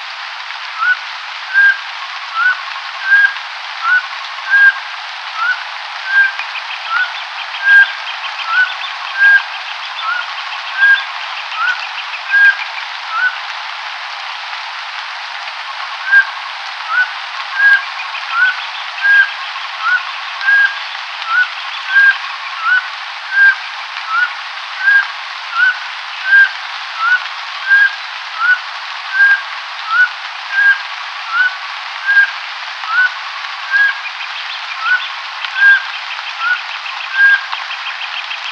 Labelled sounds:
Red-capped Robin-Chat (Cossypha natalensis)
- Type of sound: song